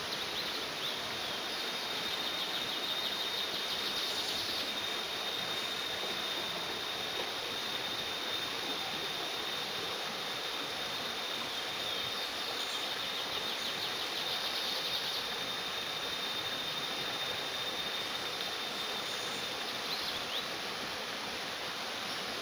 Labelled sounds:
Rufous-naped Greenlet (Pachysylvia semibrunnea)
- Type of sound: song